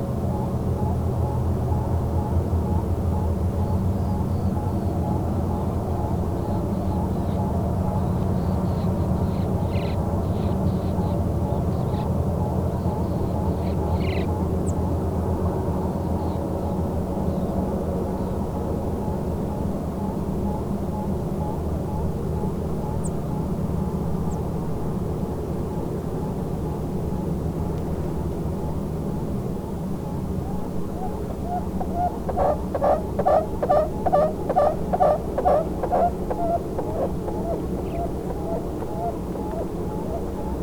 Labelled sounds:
Grey-breasted Seedsnipe (Thinocorus orbignyianus)
- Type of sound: song